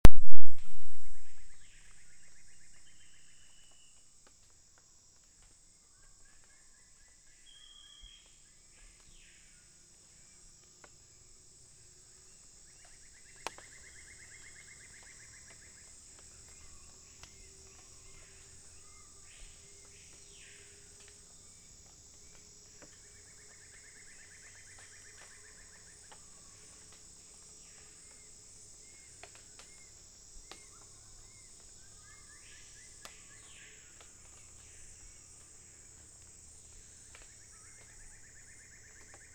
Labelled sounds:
Cinnamon-throated Woodcreeper (Dendrexetastes rufigula)
- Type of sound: song
- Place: Brazil
- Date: 2009-04-13
- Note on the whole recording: Certainty: 95%